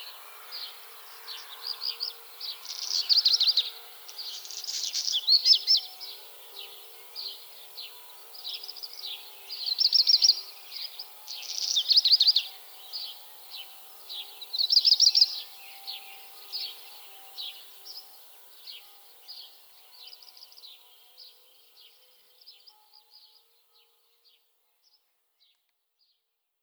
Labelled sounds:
Black Redstart (Phoenicurus ochruros)
- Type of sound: song